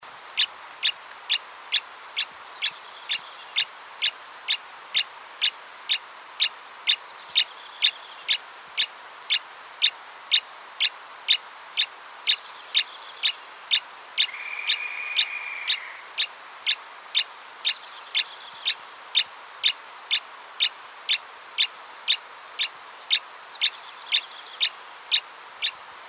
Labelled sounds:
Jalca Tapaculo (Scytalopus frankeae)
- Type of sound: song
- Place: Runatullo, Junín, Peru
- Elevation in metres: 3850
- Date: 2008-05-03 06:45
- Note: Singing from the top of a rock outcrop, totally in the open. ID by Dan Lane